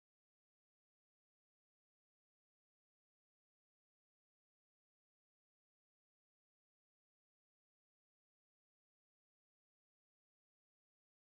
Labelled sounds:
Mourning Wheatear (Oenanthe lugens)
- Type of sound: song